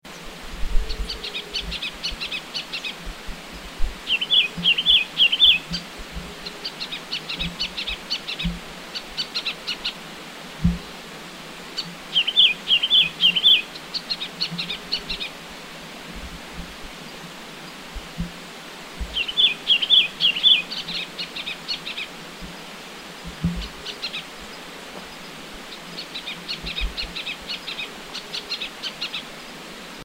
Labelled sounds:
Grey-eyed Greenlet (Hylophilus amaurocephalus)
- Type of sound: song
- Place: Brotas, São Paulo, Brazil
- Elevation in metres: 650
- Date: 2011-09-24 07:00
- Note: FNJV 30342